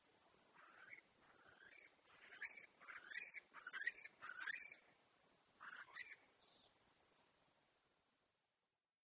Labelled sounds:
Eurasian Curlew (Numenius arquata)
- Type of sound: call
- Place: La Faute-sur-Mer, Vendée, Pays de la Loire, France
- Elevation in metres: 0
- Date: 2021-01-02 11:00